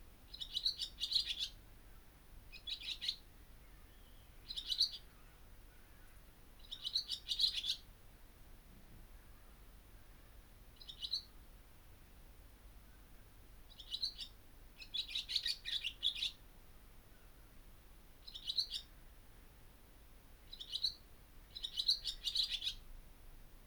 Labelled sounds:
Barn Swallow (Hirundo rustica)
- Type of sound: song